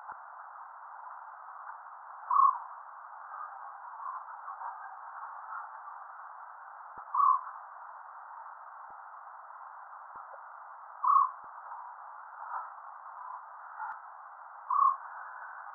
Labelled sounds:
African Scops Owl (Otus senegalensis)
- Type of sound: song